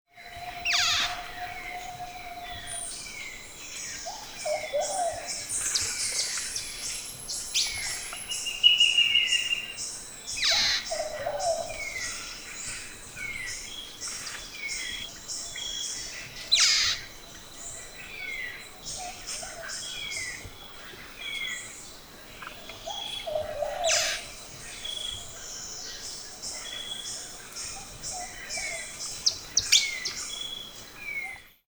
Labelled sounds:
Slaty Antwren (Myrmotherula schisticolor)
- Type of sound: call
- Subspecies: interior
- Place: Wildsumaco, 5km NW Guagua Sumaco, Napo, Ecuador
- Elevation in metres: 1450
- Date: 2011-02-14 7:00
- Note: In secondary forest